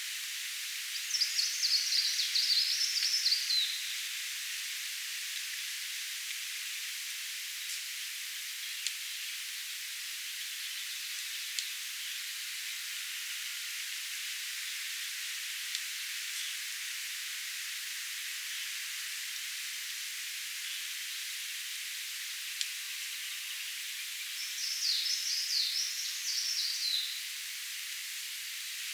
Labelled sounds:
Two-barred Warbler (Phylloscopus plumbeitarsus)
- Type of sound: song